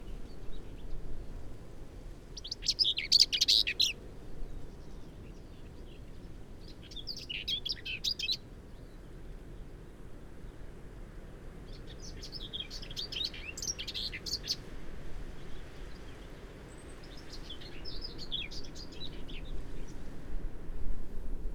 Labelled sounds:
Common Whitethroat (Curruca communis)
- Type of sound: song
- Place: Ryedale District (near West Heslerton), North Yorkshire, England, United Kingdom
- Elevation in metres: 170
- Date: 2017-05-03 06:55